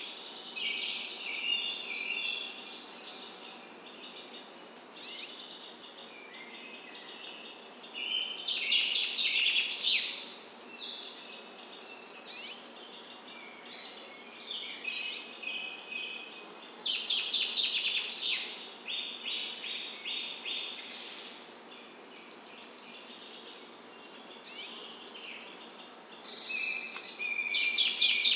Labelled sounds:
Common Chaffinch (Fringilla coelebs)
- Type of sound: song